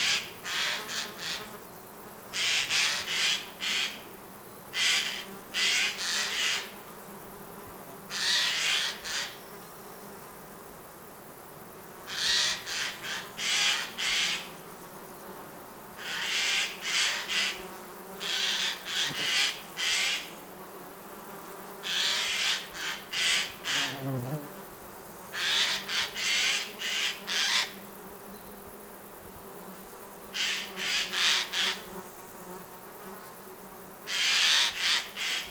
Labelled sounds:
Eurasian Jay (Garrulus glandarius)
- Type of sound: call